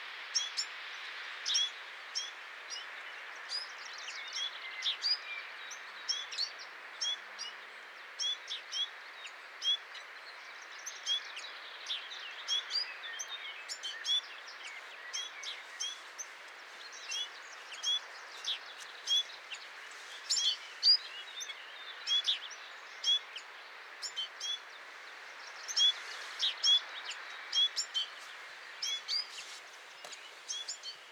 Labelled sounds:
Citril Finch (Carduelis citrinella)
- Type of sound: call
- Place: Le Reposoir, Haute-Savoie, Auvergne-Rhône-Alpes, France
- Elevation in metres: 1800
- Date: 2020-06-06 17:00